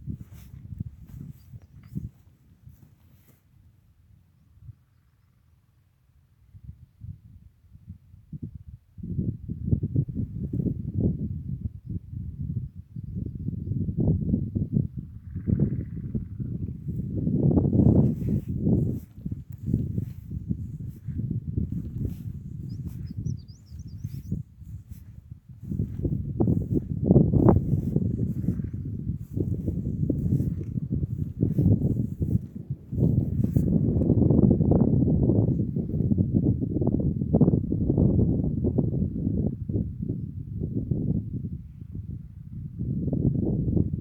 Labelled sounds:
Horned Lark (Eremophila alpestris)